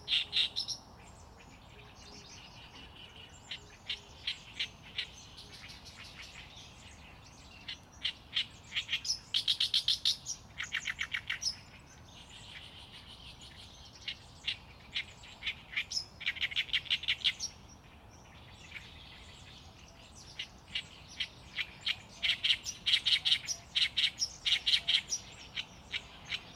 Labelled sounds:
Oriental Reed Warbler (Acrocephalus orientalis)
- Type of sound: song